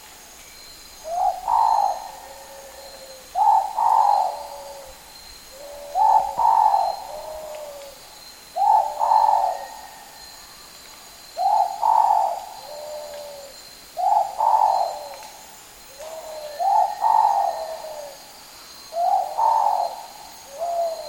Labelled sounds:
Ochre-bellied Boobook (Ninox ochracea)
- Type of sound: song